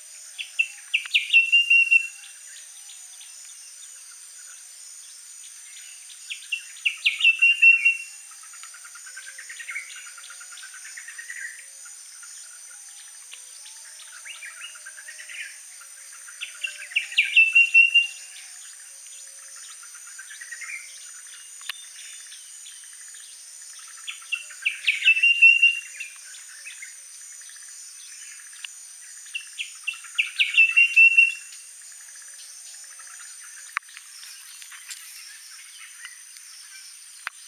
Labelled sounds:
Puvel's Illadopsis (Illadopsis puveli)
- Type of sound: call